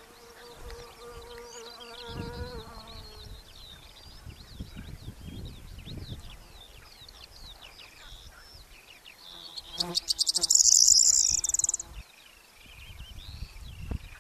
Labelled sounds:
Corn Bunting (Emberiza calandra)
- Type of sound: song